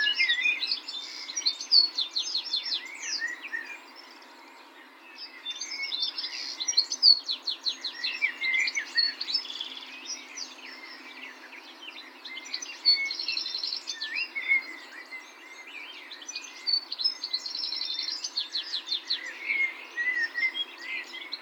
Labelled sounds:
European Goldfinch (Carduelis carduelis)